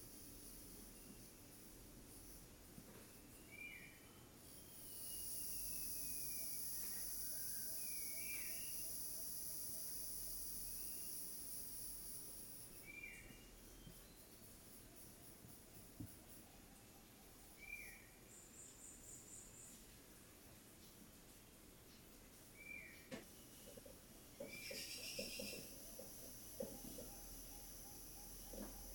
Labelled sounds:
Spotted Wood Kingfisher (Actenoides lindsayi)
- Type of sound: call